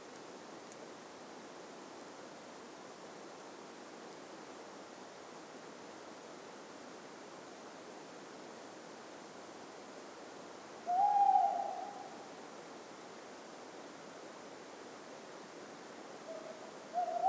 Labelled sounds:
Tawny Owl (Strix aluco)
- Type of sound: song